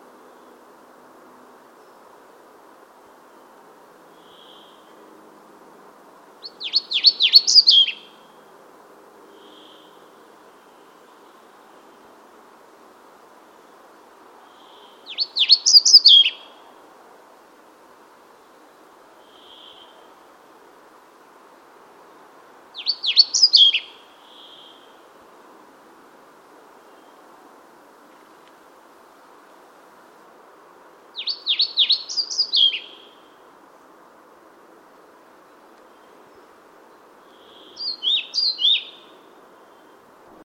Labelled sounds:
European Pied Flycatcher (Ficedula hypoleuca)
- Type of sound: song